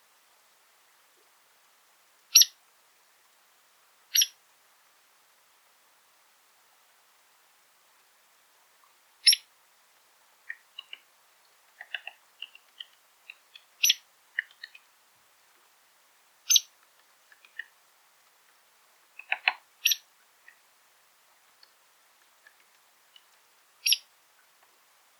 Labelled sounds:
Hairy Woodpecker (Leuconotopicus villosus)
- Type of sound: call, drumming
- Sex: male
- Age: adult
- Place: Taboose Creek Campground, Inyo County, California, United States
- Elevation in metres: 1200
- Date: 2021-02-15 10:30
- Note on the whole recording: Tascam Dr-05 ATR 6550 mic Audacity